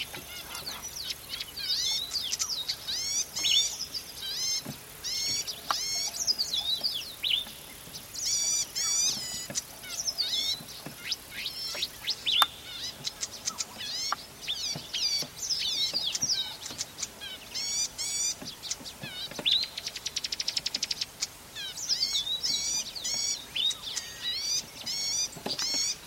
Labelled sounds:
Lazy Cisticola (Cisticola aberrans)
- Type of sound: song
- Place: Grahamstown, Western District, Eastern Cape, South Africa
- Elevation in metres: 420
- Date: 2015-04-15 10:00
- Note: Bird seen singing from the top of a small shrub